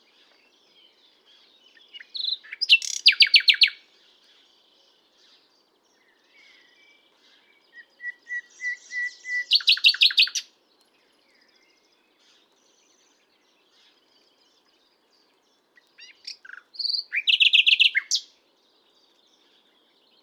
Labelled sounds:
Common Nightingale (Luscinia megarhynchos)
- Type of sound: song